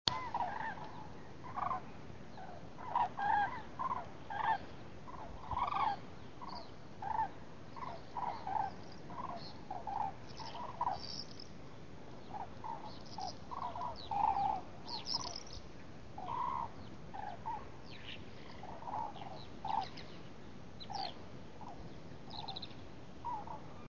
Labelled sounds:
Common Crane (Grus grus)
- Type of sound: flight call
- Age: adult
- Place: Central District (near Taremazd), Arak County, Markazi Province, Iran
- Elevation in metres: 1700
- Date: 2021-02-26 09:30